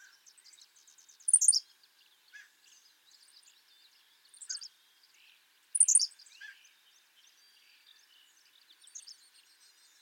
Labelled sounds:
Henslow's Sparrow (Centronyx henslowii)
- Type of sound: song